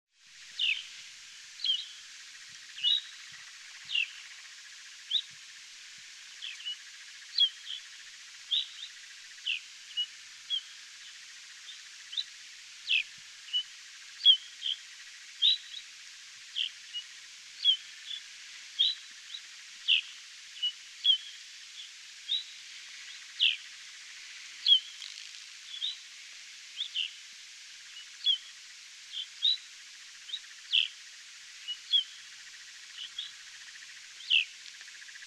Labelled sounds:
Plain-backed Pipit (Anthus leucophrys)
- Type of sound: song
- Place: Minyanya plain, North-western province, Zambia
- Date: 2019-09-25 05:30